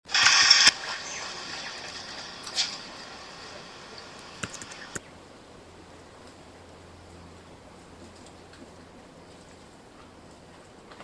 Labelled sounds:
Southern Cassowary (Casuarius casuarius)
- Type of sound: Brush-turkeys scraping and scratching
- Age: juvenile
- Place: Cassowary House, Kuranda, Queensland, Australia
- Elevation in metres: 360
- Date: 2014-08-31 11:30